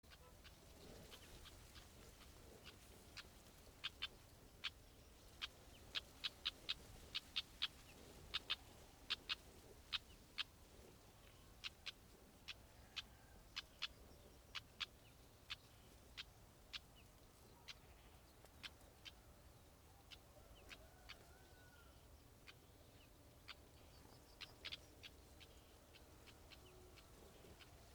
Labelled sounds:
Booted Warbler (Iduna caligata)
- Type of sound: alarm call
- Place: Cheboksarskiy Rayon, Chuvashia, Russian Federation
- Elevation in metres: 130
- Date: 2020-07-04 08:00